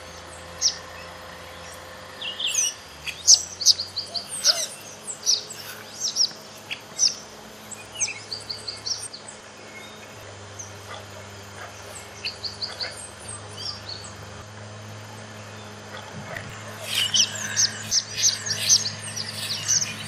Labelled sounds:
White-thighed Swallow (Atticora tibialis)
- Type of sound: song
- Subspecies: griseiventris
- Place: Presidente Figueiredo, Amazonas, Brazil
- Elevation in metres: 70
- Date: 2019-08-02 16:01